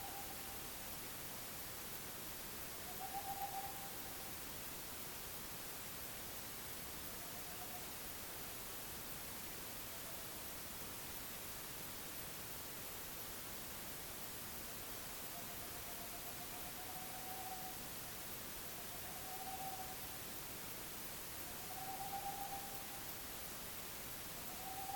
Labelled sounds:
Boreal Owl (Aegolius funereus)